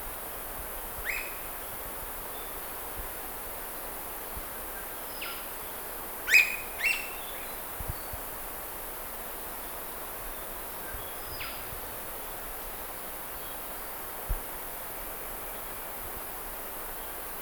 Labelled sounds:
Wetar Figbird (Sphecotheres hypoleucus)
- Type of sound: call, duet
- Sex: female, male
- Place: Wetar Island, Indonesia
- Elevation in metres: 70
- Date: 2013-12-04 10:38
- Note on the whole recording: The female was closer than the male at the beginning; they moved through the subcanopy (along the trail in a river valley): so, the male was more closeby near the end of this recording. Playback was used ca. 10 minutes before